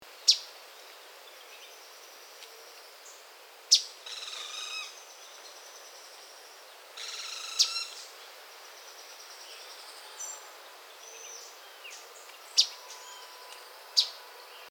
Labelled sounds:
Chestnut-sided Warbler (Setophaga pensylvanica)
- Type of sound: call
- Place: Volcan Lakes, Chiriqui Province, Panama
- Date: 2009-03-22 14:20